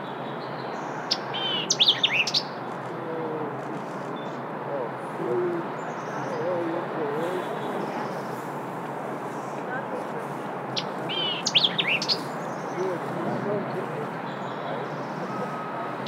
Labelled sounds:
White-eyed Vireo (Vireo griseus)
- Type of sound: song